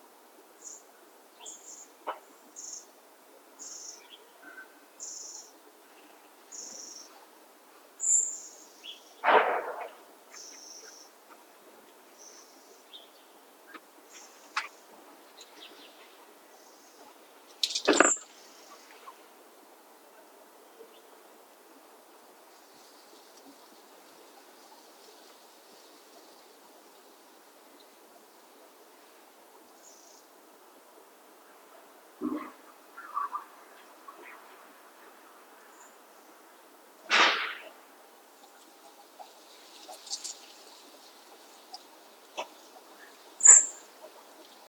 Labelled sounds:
Common Blackbird (Turdus merula)
- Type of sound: call